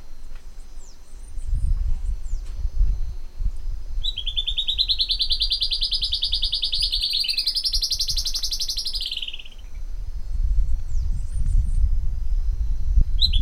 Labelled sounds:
Silvered Antbird (Sclateria naevia)